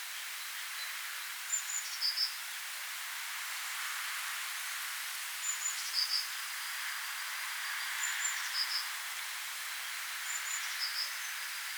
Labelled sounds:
Eurasian Blue Tit (Cyanistes caeruleus)
- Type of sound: song